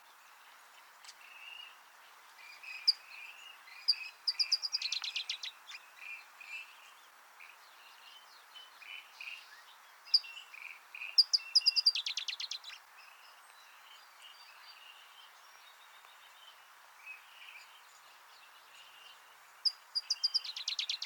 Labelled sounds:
California Towhee (Melozone crissalis)
- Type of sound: song